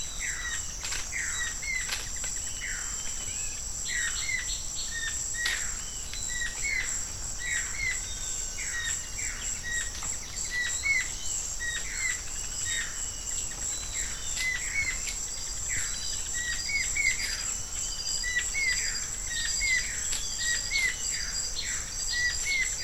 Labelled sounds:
White-flanked Antwren (Myrmotherula axillaris)
- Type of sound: call
- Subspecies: axillaris
- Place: Carajás, Aguas Claras area, Pará, Brazil
- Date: 2005-01-13 15:00
- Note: ID certainty 60%. (Archiv. tape 353 side B track 14 seq. A)